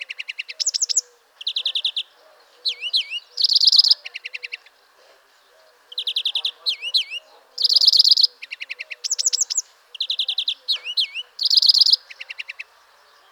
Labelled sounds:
European Greenfinch (Chloris chloris)
- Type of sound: song